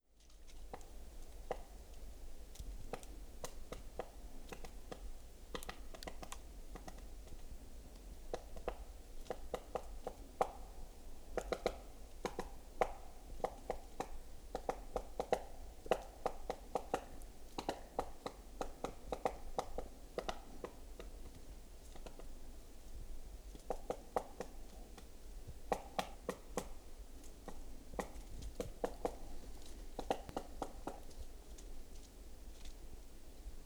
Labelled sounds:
Eurasian Three-toed Woodpecker (Picoides tridactylus)
- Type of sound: pecking
- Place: Överrödå, Umeå, Västerbottens län, Sweden
- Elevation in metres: 280
- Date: 2018-10-28 12:00